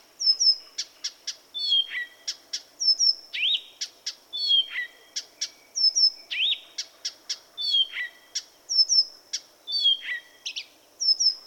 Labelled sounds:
Blyth's Reed Warbler (Acrocephalus dumetorum)